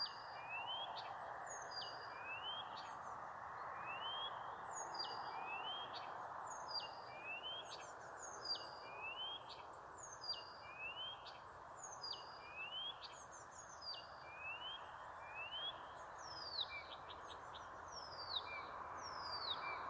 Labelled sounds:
Blyth's Reed Warbler (Acrocephalus dumetorum)
- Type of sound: song